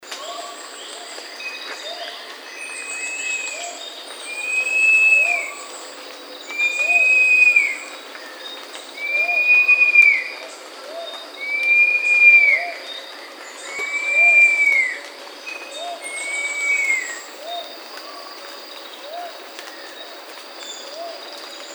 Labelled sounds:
Crested Partridge (Rollulus rouloul)
- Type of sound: song
- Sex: male
- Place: Bakalalan-Bario Rd, Sarawak, Indonesia
- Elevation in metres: 1080
- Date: 2014-04-15 06:43
- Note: Same male as XC175288